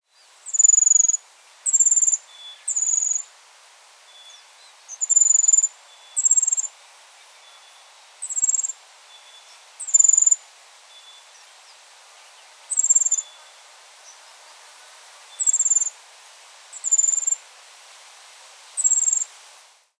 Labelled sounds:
Splendid Fairywren (Malurus splendens)
- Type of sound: call
- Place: Nombinnie Nature Reserve, New South Wales, Australia
- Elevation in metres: 160
- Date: 2021-10-08 08:30